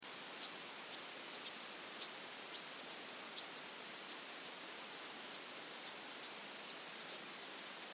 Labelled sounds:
Barn Swallow (Hirundo rustica)
- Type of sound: call
- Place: Banck's polder, Schiermonnikoog, Netherlands
- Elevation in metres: 0
- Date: 2010-09-22 11:00